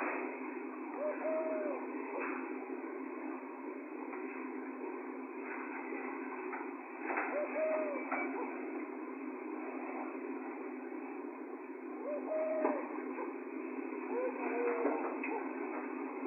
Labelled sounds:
Eurasian Collared Dove (Streptopelia decaocto)